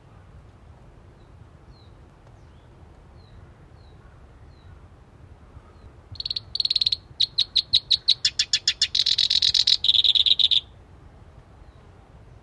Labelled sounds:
Black-browed Reed Warbler (Acrocephalus bistrigiceps)
- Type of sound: song
- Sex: male
- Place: Aniva, Anivskii, Sakhalin Oblast, Russian Federation
- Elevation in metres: 0
- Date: 2013-07-14 14:00